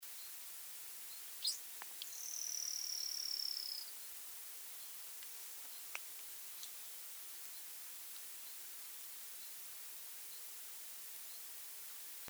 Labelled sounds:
Golden-browed Chat-Tyrant (Silvicultrix pulchella)
- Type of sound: call
- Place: Camp Utter Solitude, Bosque de Proteccion Alto Mayo, San Martin dept., Peru
- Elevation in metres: 2450
- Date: 2002-07-24 16:00